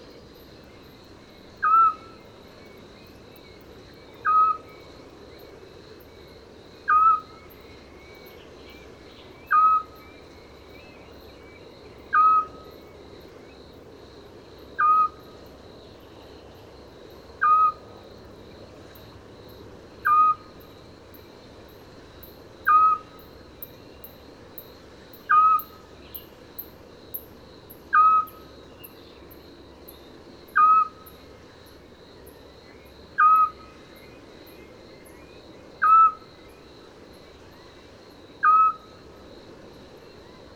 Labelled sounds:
Eurasian Scops Owl (Otus scops)
- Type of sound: song